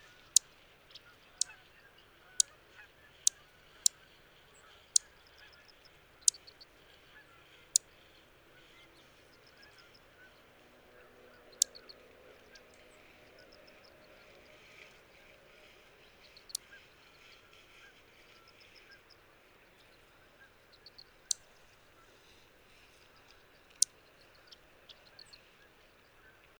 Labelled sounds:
Savannah Sparrow (Passerculus sandwichensis)
- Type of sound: call